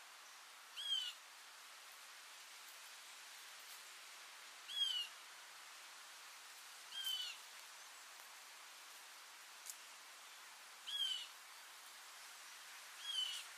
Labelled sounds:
Spot-breasted Oriole (Icterus pectoralis)